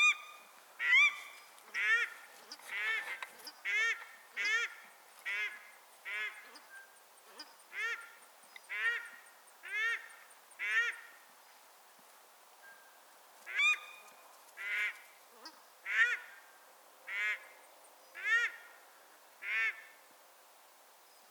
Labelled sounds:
Paradise Shelduck (Tadorna variegata)
- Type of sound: call